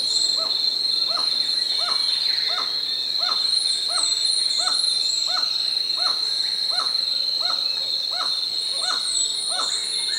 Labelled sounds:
Crimson-rumped Toucanet (Aulacorhynchus haematopygus)
- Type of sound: song